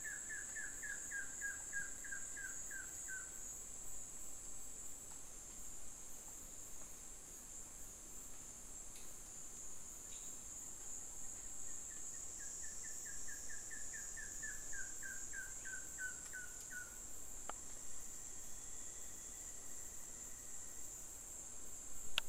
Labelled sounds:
Buff-throated Woodcreeper (Xiphorhynchus guttatus)
- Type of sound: song